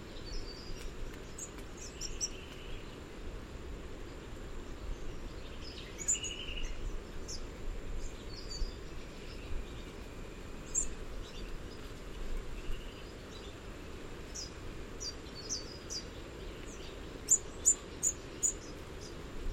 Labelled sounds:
Banda Myzomela (Myzomela boiei)
- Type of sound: call